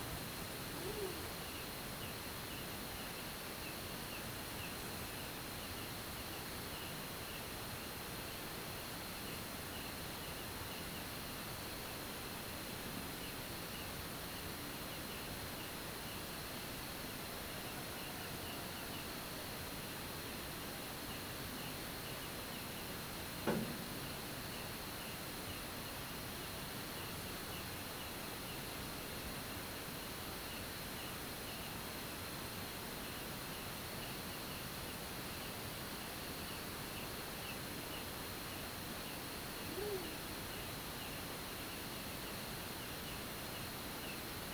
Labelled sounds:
African Wood Owl (Strix woodfordii)
- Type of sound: masl approx call
- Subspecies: nuchalis
- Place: Kibale (near Bigodi), Kamwenge, Western Region, Uganda
- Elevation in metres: 1200
- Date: 2023-07-03 06:00